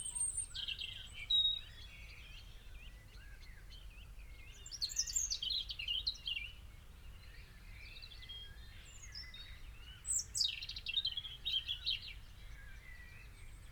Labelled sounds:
European Robin (Erithacus rubecula)